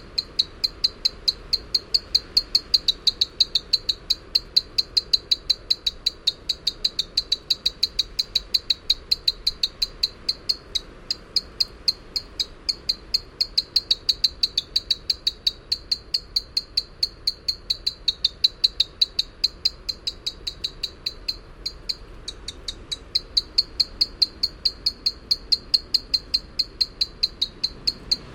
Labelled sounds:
Subdesert Brush Warbler (Nesillas lantzii)
- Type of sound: call